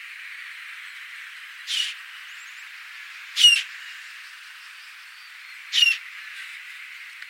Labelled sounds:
Black-naped Tern (Sterna sumatrana)
- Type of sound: call
- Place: Ogimi, Okinawa Prefecture, Japan
- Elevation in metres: 0
- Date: 2014-08-10 09:30
- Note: calls from flying bird